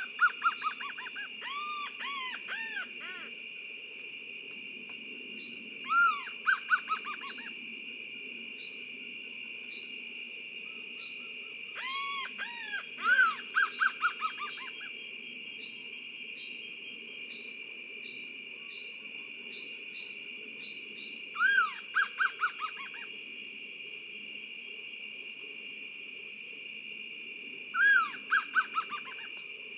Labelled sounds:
Moluccan Owlet-nightjar (Aegotheles crinifrons)
- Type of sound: call